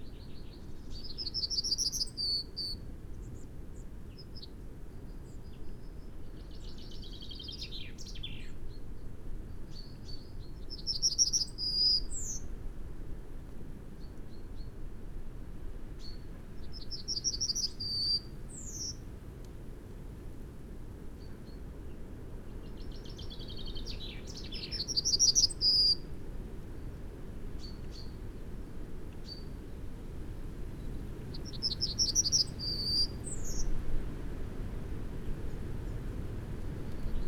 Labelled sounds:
Yellowhammer (Emberiza citrinella)
- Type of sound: song